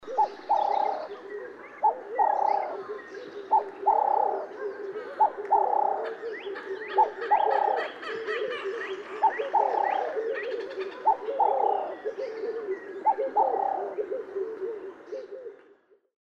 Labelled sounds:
Ring-necked Dove (Streptopelia capicola)